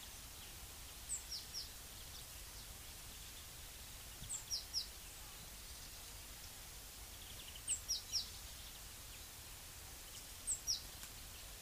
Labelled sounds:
Great Tit (Parus major)
- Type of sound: call